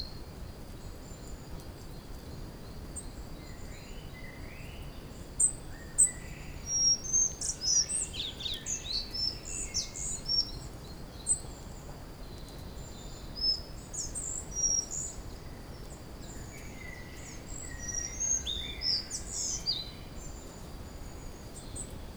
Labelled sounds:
Collared Flycatcher (Ficedula albicollis)